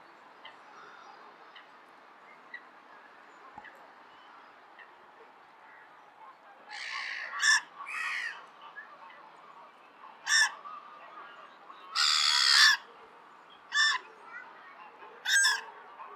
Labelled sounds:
Common Gull (Larus canus)
- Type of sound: call